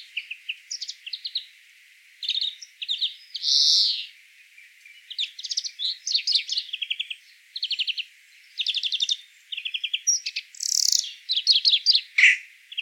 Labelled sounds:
European Greenfinch (Chloris chloris)
- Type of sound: song